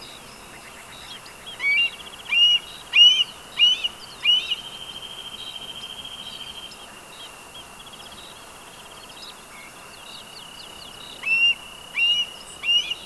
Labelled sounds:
Red-tailed Hawk (Buteo jamaicensis)
- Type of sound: call